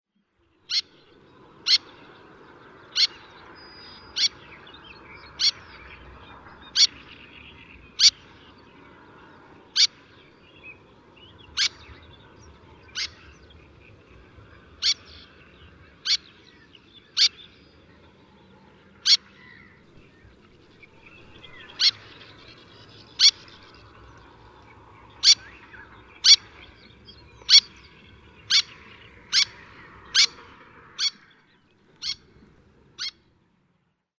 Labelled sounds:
Little Tern (Sternula albifrons)
- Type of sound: alarm call, call
- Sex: female, male
- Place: Podlaskie Voivodeship, Poland
- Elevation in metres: 140
- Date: 2015-06-09 12:30
- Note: pair of birds near nesting place